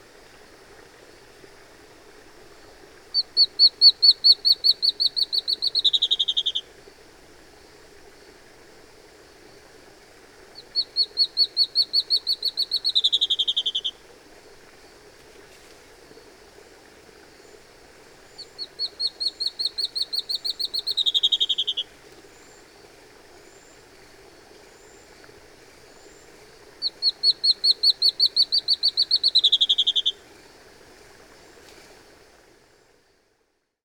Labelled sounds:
Rufous-faced Antbird (Myrmelastes rufifacies)
- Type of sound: song